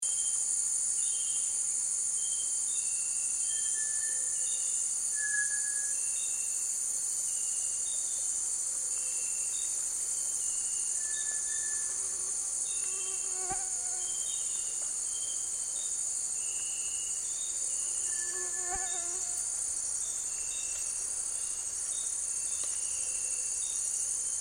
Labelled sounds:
Cinereous Tinamou (Crypturellus cinereus)
- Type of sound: song
- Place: Bosque de los Carpinteros - San Jorge/Morelia, Caquetá, Colombia
- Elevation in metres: 260
- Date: 2021-08-27 18:00